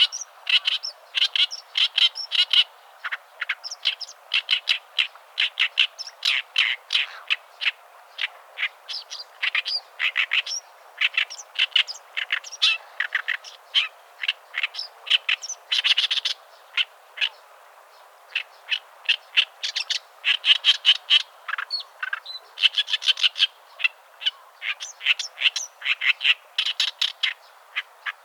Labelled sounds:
Oriental Reed Warbler (Acrocephalus orientalis)
- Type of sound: song